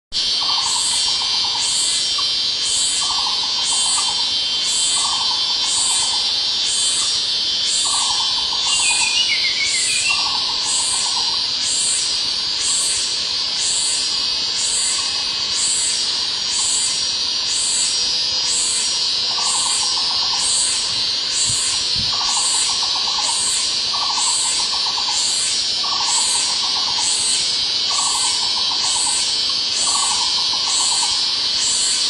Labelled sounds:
Chinese Barbet (Psilopogon faber)
- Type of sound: song
- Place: Jianfengling Nature Reserve, Hainan Island, China
- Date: 2013-06-06